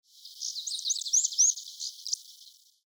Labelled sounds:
Neblina Metaltail (Metallura odomae)
- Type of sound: call
- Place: Zamora-Chinchipe: e-slope Cerro Toledo, Ecuador
- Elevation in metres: 3180
- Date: 1996-02-23